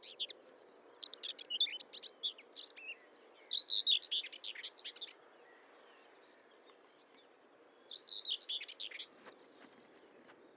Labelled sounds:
Common Whitethroat (Curruca communis)